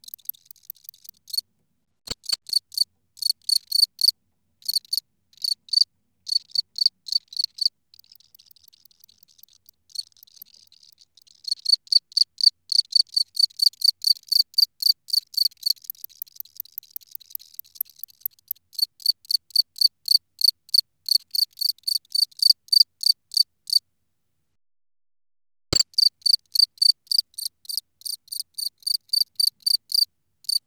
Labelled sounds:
Field Cricket (Gryllus campestris)
- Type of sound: courtship song